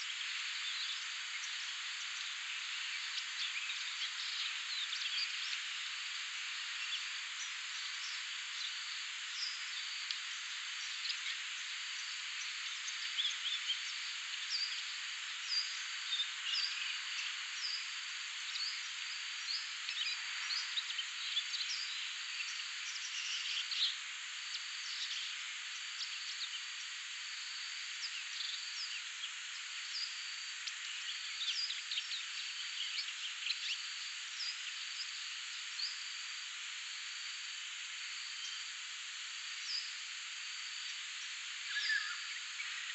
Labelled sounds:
Asian Brown Flycatcher (Muscicapa dauurica)
- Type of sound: subsong